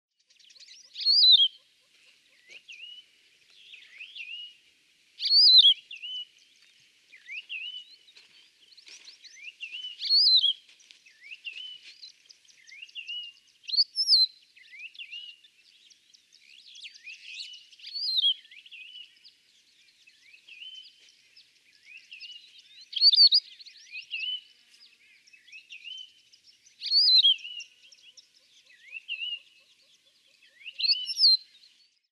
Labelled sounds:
Southern Grosbeak-Canary (Crithagra buchanani)
- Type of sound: call
- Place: Engikaret Lark plains woodland edge, Arusha, Tanzania
- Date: 2019-10-30 11:30